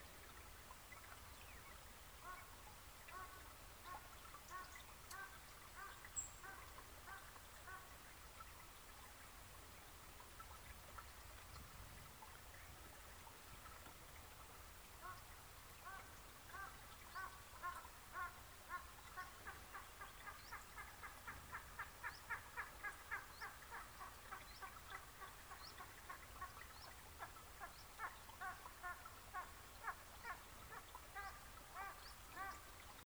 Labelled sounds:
Spanish Imperial Eagle (Aquila adalberti)